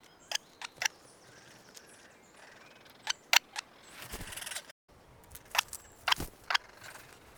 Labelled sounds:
Great Spotted Woodpecker (Dendrocopos major)
- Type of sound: call
- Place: near Capheaton, Northumberland, England, United Kingdom
- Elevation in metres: 190
- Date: 2002-05-20 10:00